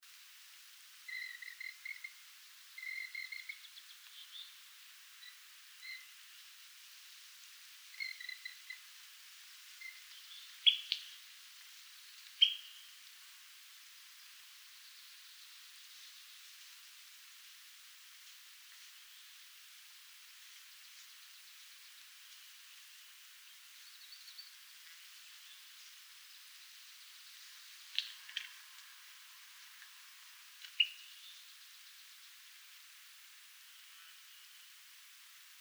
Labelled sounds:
Alder Flycatcher (Empidonax alnorum)
- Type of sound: call
- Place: Luyben Mainline Access Road, Liard Highway, British Columbia, Canada
- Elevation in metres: 500
- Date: 2014-06-15 15:05
- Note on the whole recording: third recording of this individual; regular pip calls and a variety of little contact/interact calls, which I believed were all from Alder, the same birds as recorded recently; not sure about the background trill, perhaps Palm Warbler?